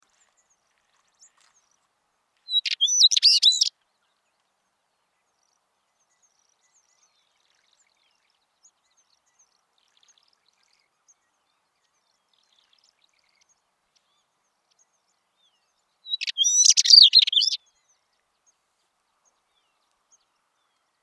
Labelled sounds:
African Stonechat (Saxicola torquatus)
- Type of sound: song
- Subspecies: torquatus
- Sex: male
- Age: adult
- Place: Midmar Nature Reserve (near Howick), Indlovu DC, KwaZulu-Natal, South Africa
- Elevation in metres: 1000
- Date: 2007-11-04 07:30